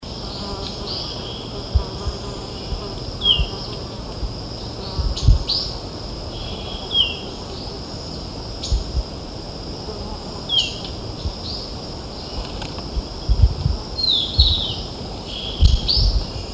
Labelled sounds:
White-winged Tanager (Piranga leucoptera)
- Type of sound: call
- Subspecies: ardens
- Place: Morona-Santiago: w-slope Cord. de Cutucú, Ecuador
- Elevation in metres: 1610
- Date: 2002-08-19 09:00